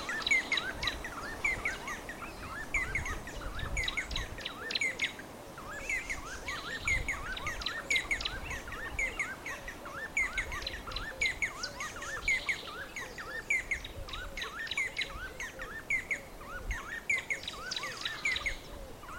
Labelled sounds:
D'Arnaud's Barbet (Trachyphonus darnaudii)
- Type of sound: song